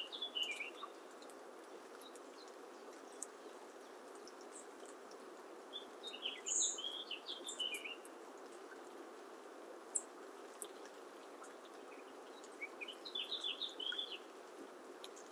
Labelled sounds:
Eurasian Blackcap (Sylvia atricapilla)
- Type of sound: song